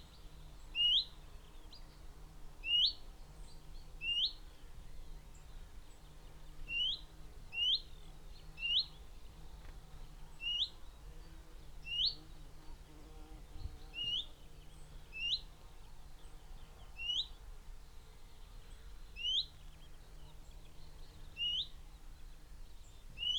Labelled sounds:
Willow Warbler (Phylloscopus trochilus)